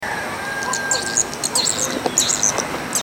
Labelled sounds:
Philippine Swiftlet (Aerodramus mearnsi)
- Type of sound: call
- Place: Sagada, Mountain Province, Luzon, Philippines
- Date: 2007-12-27
- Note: bird calling in flight